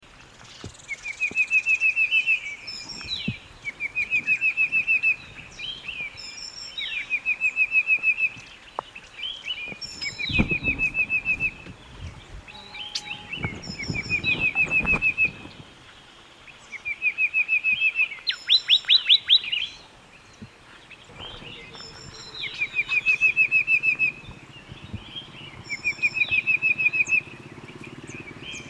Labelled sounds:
Grey-capped Warbler (Eminia lepida)
- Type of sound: song
- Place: Del Monte Estate (south), Thika, Kenya
- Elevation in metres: 1400
- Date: 2016-11-05 11:20